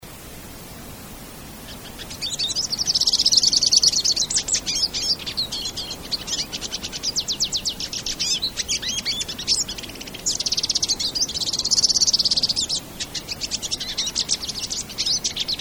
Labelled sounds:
Hooded Siskin (Spinus magellanicus)
- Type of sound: song
- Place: Catamarca: between Las Juntas and La Silleta, Argentina
- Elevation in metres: 2000
- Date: 2022-11-27 07:47